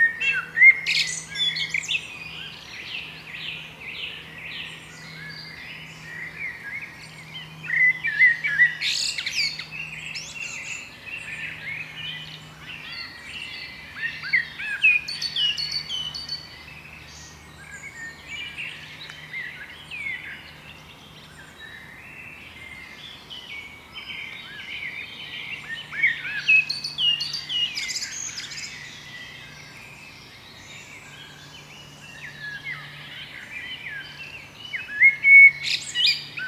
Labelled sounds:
Common Blackbird (Turdus merula)
- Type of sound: song